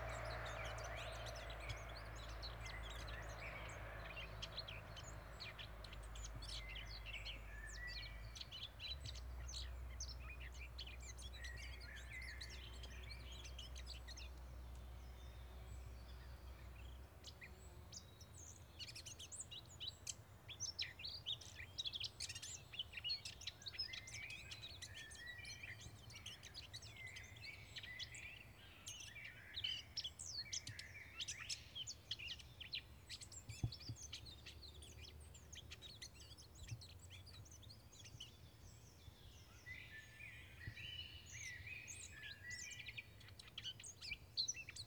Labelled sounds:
Eurasian Blackcap (Sylvia atricapilla)